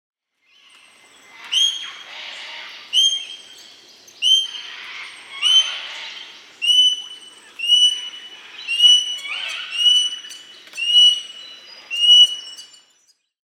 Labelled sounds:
Australian King Parrot (Alisterus scapularis)
- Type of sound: call
- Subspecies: scapularis
- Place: Royal National Park, New South Wales, Australia
- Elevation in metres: 60
- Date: 2013-04-09 08:30